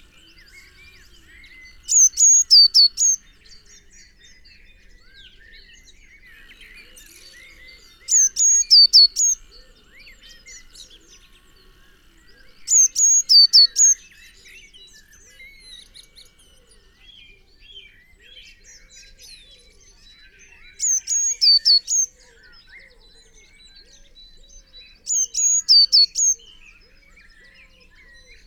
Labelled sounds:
Eurasian Blue Tit (Cyanistes caeruleus)
- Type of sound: song